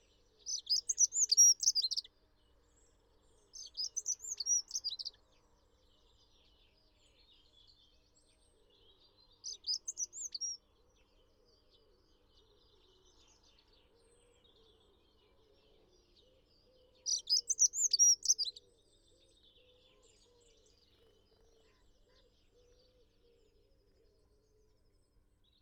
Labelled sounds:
Dunnock (Prunella modularis)
- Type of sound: song
- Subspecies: occidentalis
- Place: Ryedale District (near Helperthorpe), North Yorkshire, England, United Kingdom
- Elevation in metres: 80
- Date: 2018-03-25 05:34